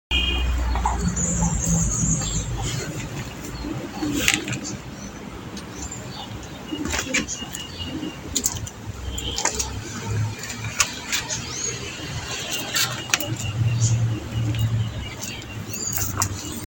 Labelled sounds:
Blue-grey Tanager (Thraupis episcopus)
- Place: Los Esteros (near Manta), Manta, Manabí, Ecuador
- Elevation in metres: 20
- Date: 2022-08-27 06:53